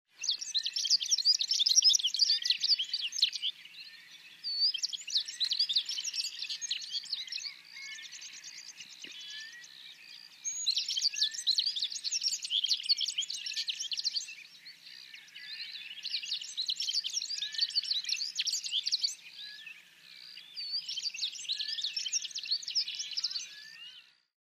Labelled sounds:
Cape Canary (Serinus canicollis)
- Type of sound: song
- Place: Underberg area, Kwazulu-Natal, South Africa
- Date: 2014-10-28 06:30